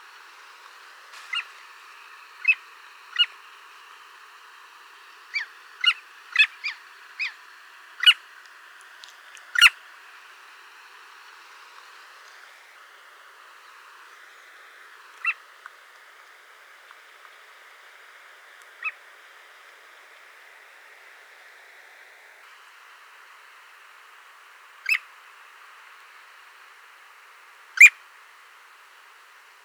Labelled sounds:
Long-tailed Jaeger (Stercorarius longicaudus)
- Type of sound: call, flight call
- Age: adult
- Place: Dividalshytta, Målselv, Troms, Norway
- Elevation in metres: 600
- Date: 2017-06-16 09:00
- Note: short vegetation alpine mountains